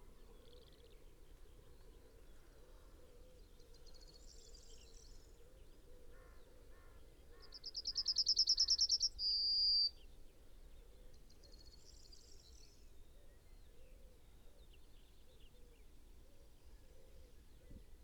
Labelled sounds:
Yellowhammer (Emberiza citrinella)
- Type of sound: song